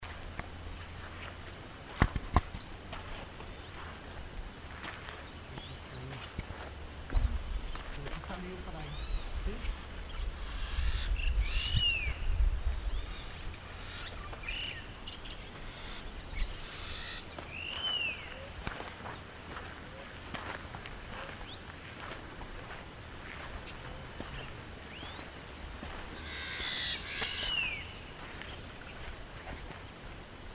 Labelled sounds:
Oriole Blackbird (Gymnomystax mexicanus)
- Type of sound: song
- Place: Finca Las Pampas, Municipio San Martin (meta), Colombia
- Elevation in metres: 500
- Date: 2011-12-16 08:00